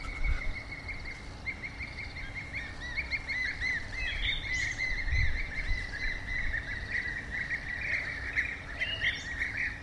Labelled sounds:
Spotted Thick-knee (Burhinus capensis)
- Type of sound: call
- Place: Grahamstown (near Riebeek East), Western District, Eastern Cape, South Africa
- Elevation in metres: 700
- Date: 2014-09-29 21:30
- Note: Birds heard calling in the night on the edge of a suburb